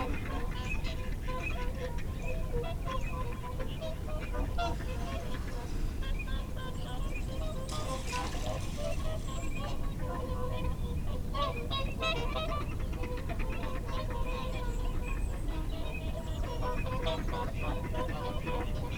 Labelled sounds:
Whooper Swan (Cygnus cygnus)